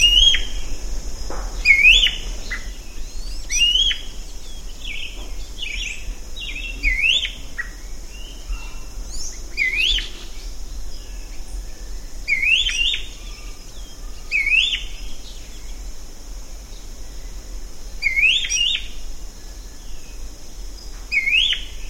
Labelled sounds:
Black-billed Thrush (Turdus ignobilis)
- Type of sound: call
- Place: Amazonia Lodge, Alto Madre de Dios, Peru
- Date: 2004-12-03 15:50
- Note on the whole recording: near nest in garden; no playback